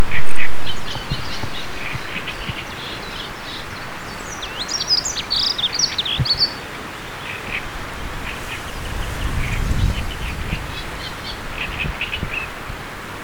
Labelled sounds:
Great Reed Warbler (Acrocephalus arundinaceus)
- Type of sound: song
- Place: Gedser, Kroghage, Denmark
- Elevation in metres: 4
- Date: 2014-05-24 16:44